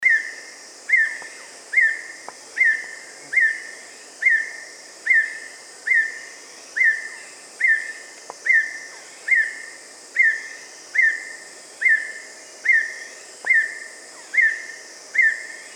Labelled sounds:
Blue-eared Barbet (Psilopogon duvaucelii)
- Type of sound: song
- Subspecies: orientalis
- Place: Cát Tiên National Park, Tân Phú, Dong Nai, Vietnam
- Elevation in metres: 140
- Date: 2014-03-15 16:45